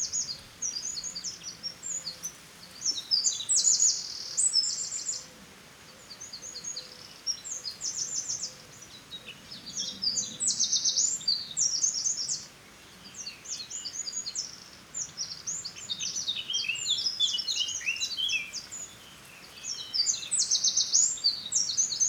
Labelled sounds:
Eurasian Wren (Troglodytes troglodytes)
- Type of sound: song